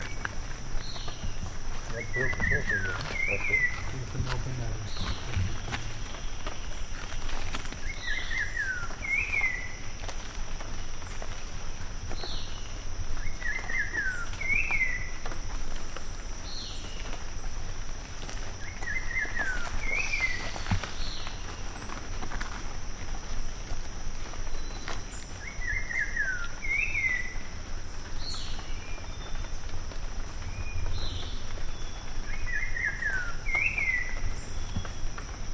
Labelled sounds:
Euler's Flycatcher (Lathrotriccus euleri)
- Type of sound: song
- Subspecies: bolivianus
- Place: Ridge south of Miazi, Nangaritza, Zamora-Chinchipe, Ecuador
- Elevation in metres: 1100
- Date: 2020-02-01 10:16